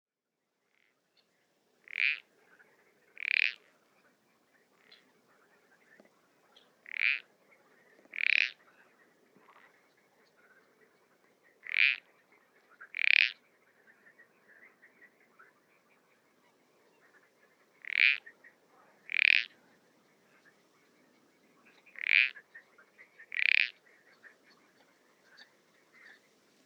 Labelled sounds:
Parsley Frog (Pelodytes punctatus)
- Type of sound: advertisement call
- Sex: male
- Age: adult
- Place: Daviaud - Guimard, France
- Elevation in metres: 0
- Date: 2023-04-25 22:55